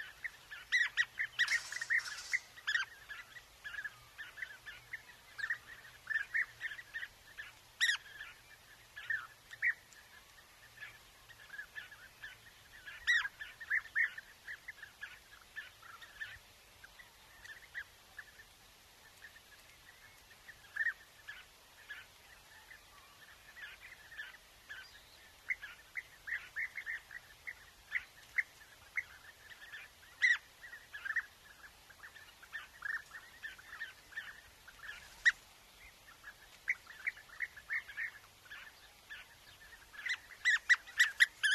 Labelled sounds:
European Bee-eater (Merops apiaster)